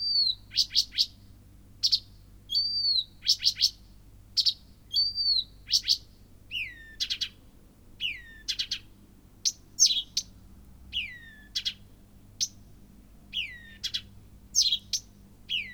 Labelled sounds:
Blyth's Reed Warbler (Acrocephalus dumetorum)